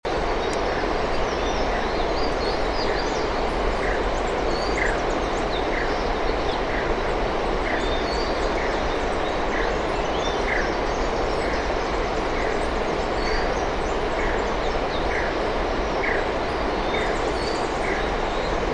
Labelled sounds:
Tawny-breasted Tinamou (Nothocercus julius)
- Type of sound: song
- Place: RNA El Colibrí del Sol, Páramo de Frontino, Antioquia, Colombia
- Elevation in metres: 3500
- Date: 2016-04-16 07:00
- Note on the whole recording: Very distant bird, c. 0.5 km away on other side of valley